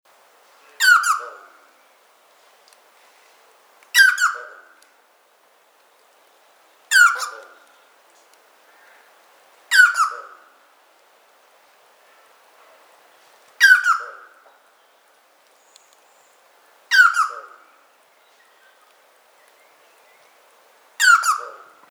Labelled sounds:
Giant Coua (Coua gigas)
- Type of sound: song
- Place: Berenty Private Reserve, Madagascar
- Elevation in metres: 30
- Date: 2012-11-05